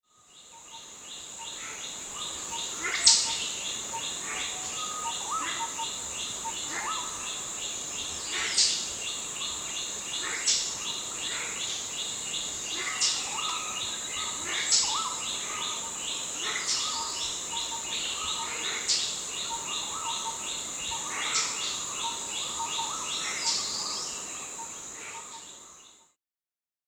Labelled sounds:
Silver Pheasant (Lophura nycthemera)
- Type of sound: song
- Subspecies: annamensis
- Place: Deo Nui San, Vietnam
- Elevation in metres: 1300